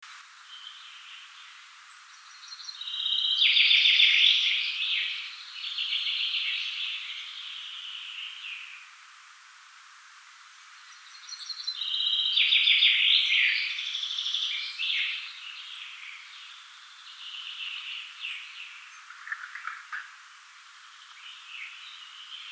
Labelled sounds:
Common Chaffinch (Fringilla coelebs)
- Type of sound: song
- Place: Fischach (near Augsburg), Schwaben, Bayern, Germany
- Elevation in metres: 500
- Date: 2016-06-28 19:00